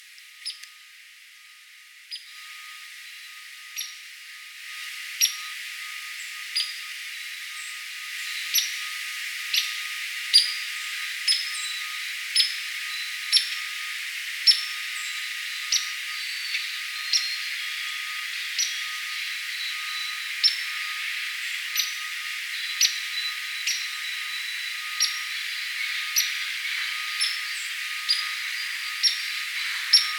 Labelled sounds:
Hairy Woodpecker (Leuconotopicus villosus)
- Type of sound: call
- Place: Hawk Rise Sanctuary (near Linden), Union County, New Jersey, United States
- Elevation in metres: 0
- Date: 2019-12-05 07:30